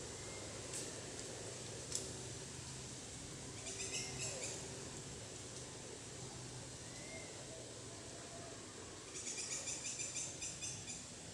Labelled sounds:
Red-crowned Ant Tanager (Habia rubica)
- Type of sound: alarm call